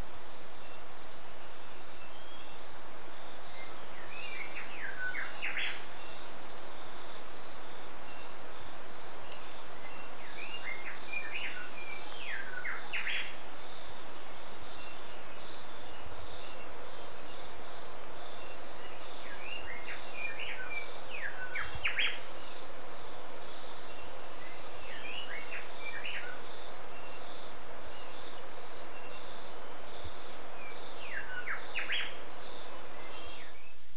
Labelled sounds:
Chestnut-capped Brushfinch (Arremon brunneinucha)
- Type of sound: song